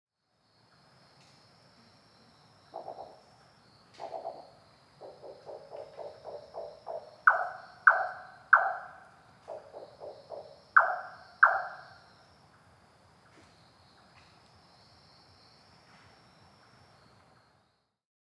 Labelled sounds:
Large-tailed Nightjar (Caprimulgus macrurus)
- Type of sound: song
- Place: Bardiya National Park, Bardiya, Lumbini Province, Nepal
- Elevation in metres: 170
- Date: 2023-02-27 05:30